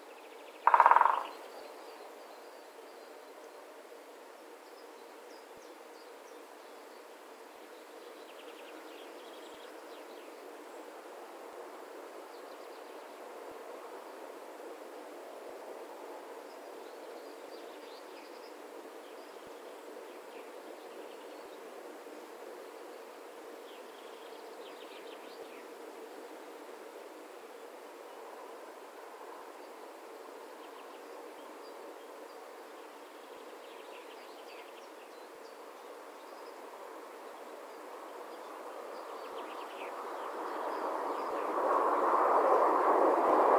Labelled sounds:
Great Spotted Woodpecker (Dendrocopos major)